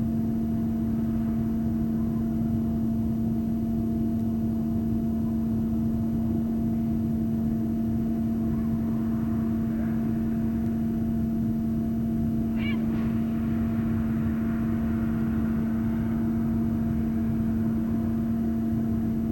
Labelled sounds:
Grey Heron (Ardea cinerea)